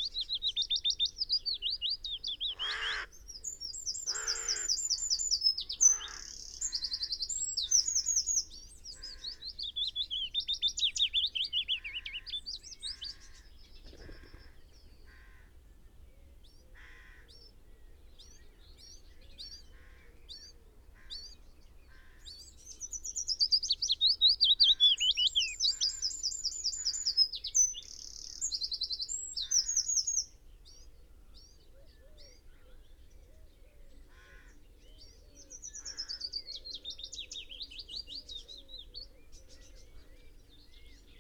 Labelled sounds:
Willow Warbler (Phylloscopus trochilus)